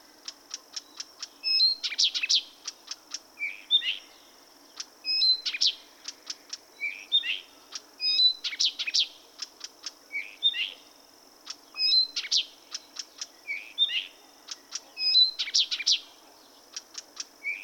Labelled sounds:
Blyth's Reed Warbler (Acrocephalus dumetorum)